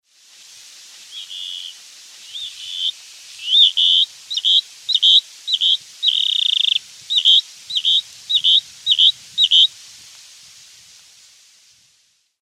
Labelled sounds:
Plumbeous Rail (Pardirallus sanguinolentus)
- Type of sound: song
- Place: PN Quebrada del Condorito, Cordoba, Argentina
- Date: 2007-01-06